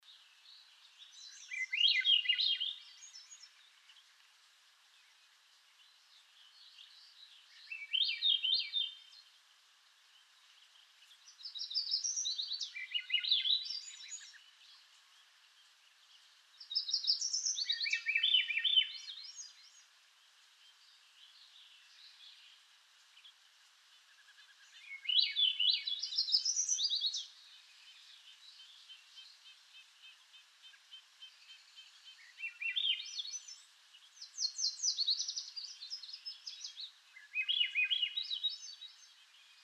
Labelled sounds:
Swainson's Thrush (Catharus ustulatus)
- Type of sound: song
- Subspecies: swainsoni
- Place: Lower Penstemon CG, South Hills, Idaho, United States
- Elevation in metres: 2000
- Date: 2018-06-13 17:45